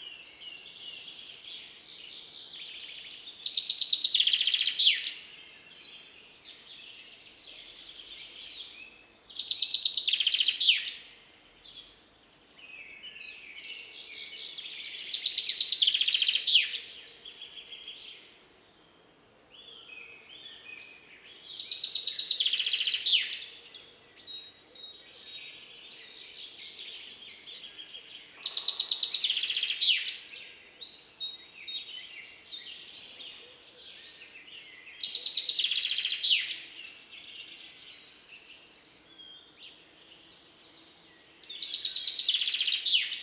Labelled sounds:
Common Chaffinch (Fringilla coelebs)
- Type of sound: song